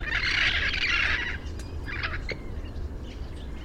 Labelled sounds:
Red-lored Amazon (Amazona autumnalis)
- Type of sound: flight call
- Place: Rancho Isla, Papantla, Veracruz, Mexico
- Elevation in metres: 180
- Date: 2017-01-22 07:30